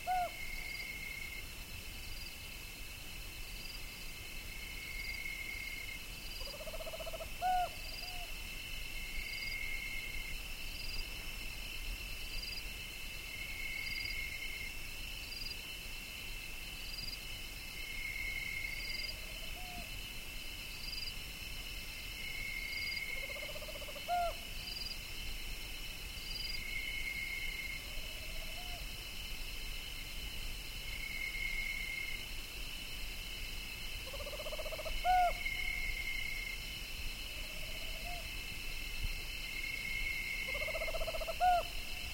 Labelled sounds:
Tropical Screech Owl (Megascops choliba)
- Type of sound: song